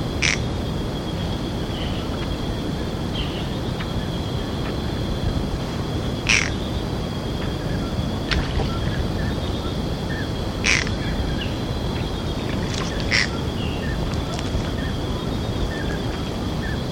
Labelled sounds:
Thrush-like Wren (Campylorhynchus turdinus)